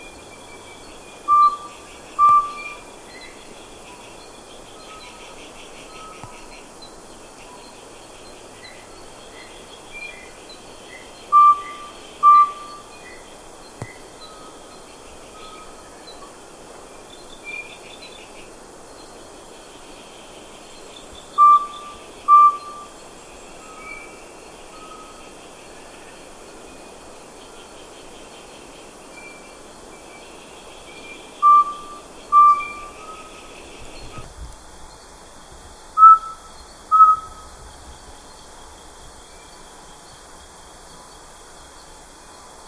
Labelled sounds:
Mountain Scops Owl (Otus spilocephalus)
- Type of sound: song
- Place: Mount Kinabalu, Jalan Kinabalu, Sabah, Malaysia
- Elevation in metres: 1800
- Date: 2015-08-23 04:30